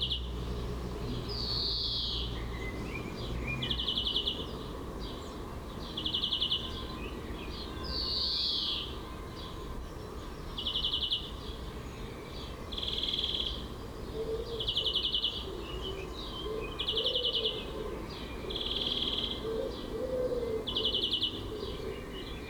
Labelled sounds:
European Greenfinch (Chloris chloris)
- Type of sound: song